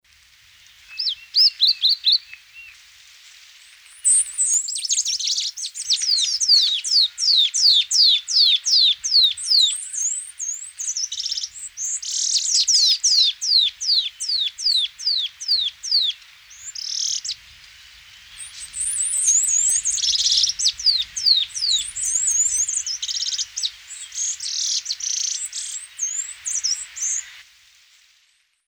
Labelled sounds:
Yellow-breasted Brushfinch (Atlapetes latinuchus)
- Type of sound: duet, song
- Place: Zamora-Chinchipe: mid Loja-Zamora road, Ecuador
- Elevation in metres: 2000